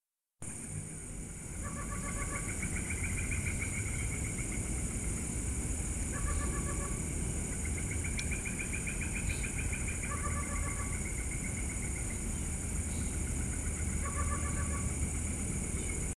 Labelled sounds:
Red-legged Crake (Rallina fasciata)
- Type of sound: song
- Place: Stapok area of Batu Kawa, Bahagian Kuching, Sarawak, Malaysia
- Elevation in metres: 20
- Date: 2019-12-03 20:56